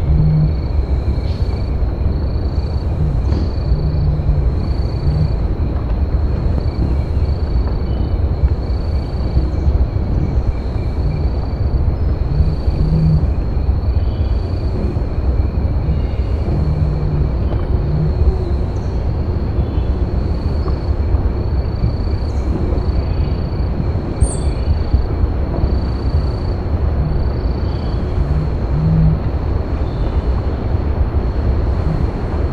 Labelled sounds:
Helmeted Curassow (Pauxi pauxi)
- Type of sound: song